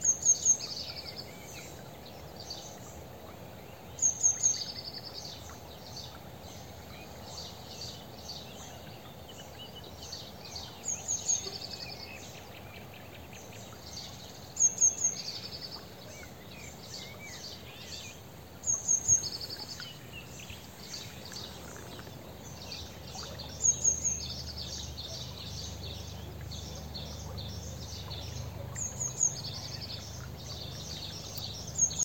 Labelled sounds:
Eurasian Blue Tit (Cyanistes caeruleus)
- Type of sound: song